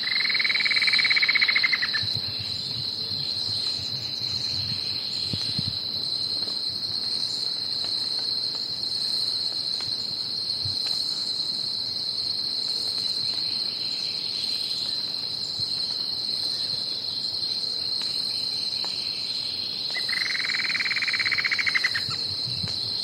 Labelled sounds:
Black-capped Antwren (Herpsilochmus atricapillus)
- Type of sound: song